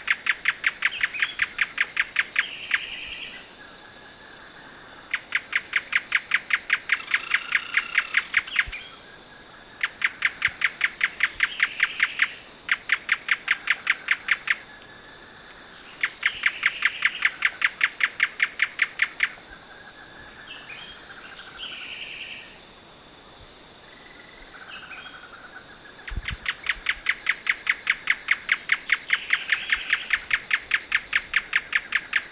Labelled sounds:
Serra Antwren (Formicivora serrana)
- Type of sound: song